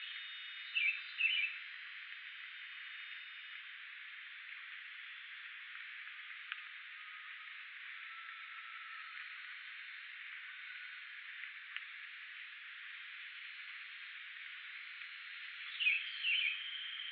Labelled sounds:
Buff-throated Saltator (Saltator maximus)
- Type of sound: song
- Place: Kourou, Eaux-Claires, French Guiana
- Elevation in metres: 10
- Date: 2018-03-20 06:30